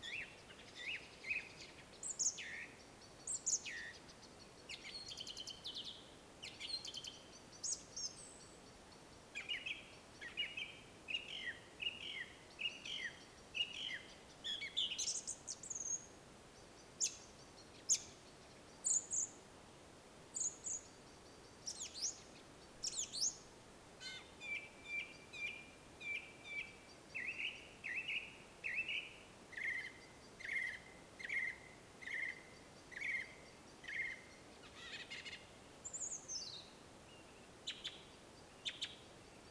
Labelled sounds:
Song Thrush (Turdus philomelos)
- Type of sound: song